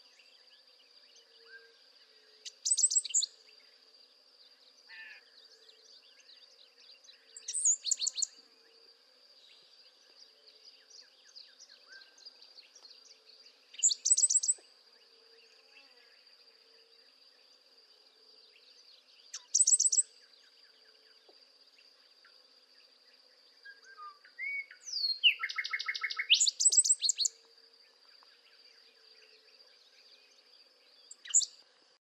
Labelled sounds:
Five-striped Sparrow (Amphispizopsis quinquestriata)
- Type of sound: song